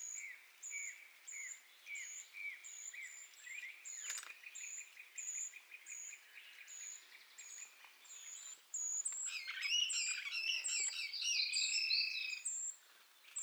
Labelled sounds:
Brown Creeper (Certhia americana)
- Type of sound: call